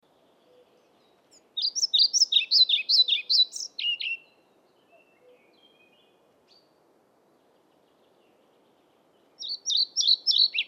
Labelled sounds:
European Pied Flycatcher (Ficedula hypoleuca)
- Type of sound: song
- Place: Lake Wigry, Poland
- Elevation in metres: 132
- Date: 2012-05-05 12:39
- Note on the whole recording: Song of a male (normal male colouring) above a hollow in alder